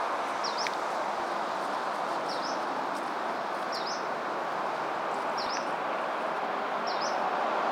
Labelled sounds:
Hume's Leaf Warbler (Phylloscopus humei)
- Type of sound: call
- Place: Brugge, West-Vlaanderen, Vlaanderen, Belgium
- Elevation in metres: 0
- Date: 2016-12-27 10:00